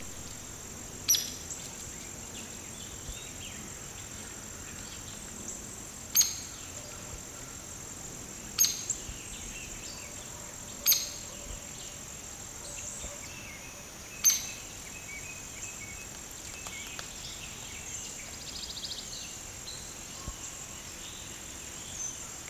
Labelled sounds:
Hairy Woodpecker (Leuconotopicus villosus)
- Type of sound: call
- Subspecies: audubonii
- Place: Alligator Creek Nature Trail, Chambers County, Alabama, United States
- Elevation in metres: 220
- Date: 2016-09-03 09:30